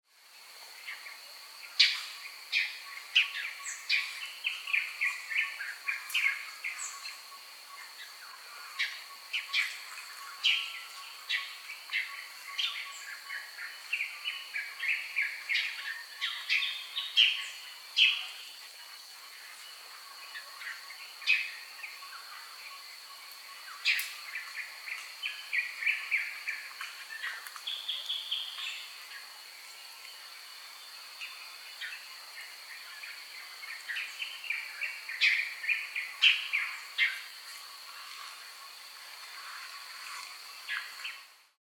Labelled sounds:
Yellow-streaked Greenbul (Phyllastrephus flavostriatus)
- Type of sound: call
- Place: Mubwindi trail, Ruhija, Bwindi Impenetrable Forest, Uganda
- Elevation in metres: 2200
- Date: 2015-02-27 09:34